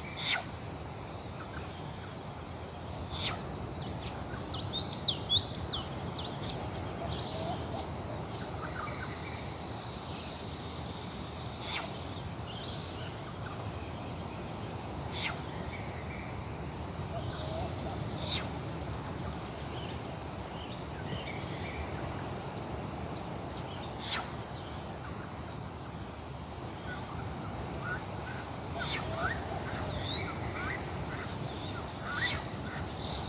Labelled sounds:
Pheasant Coucal (Centropus phasianinus)
- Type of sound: alarm call